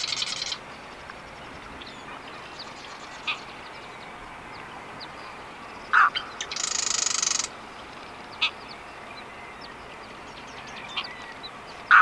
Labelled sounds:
Western Cattle Egret (Bubulcus ibis)
- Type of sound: call
- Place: Finney Lake, Calipatria, Imperial County, California, United States
- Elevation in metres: -50
- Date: 2018-01-31 17:08
- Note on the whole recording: 100 in tree, they seemed to call as they took flight